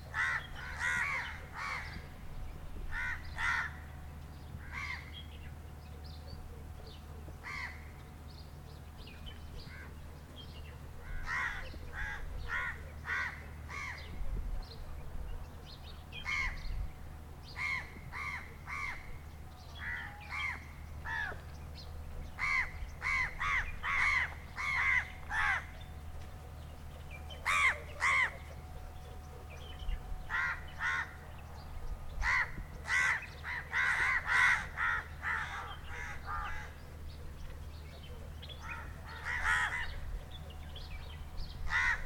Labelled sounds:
House Crow (Corvus splendens)